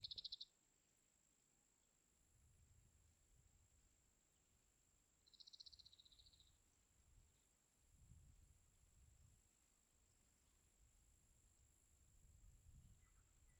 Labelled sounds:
Eastern Meadowlark (Sturnella magna)
- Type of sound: call, flight call
- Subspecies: hippocrepis
- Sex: male
- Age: adult
- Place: El Rosario town, Puerto Esperanza, Viñales, Pinar del Río, Cuba
- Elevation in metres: 20
- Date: 2021-03-17 07:20
- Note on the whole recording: a pair perching on grasses, another male arriving and calling